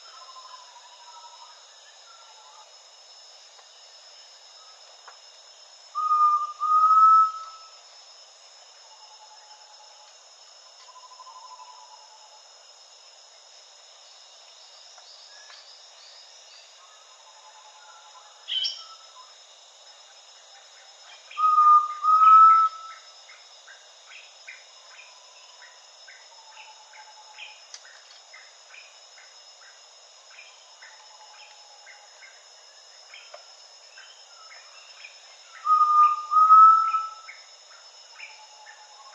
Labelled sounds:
Bornean Peacock-Pheasant (Polyplectron schleiermacheri)
- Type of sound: song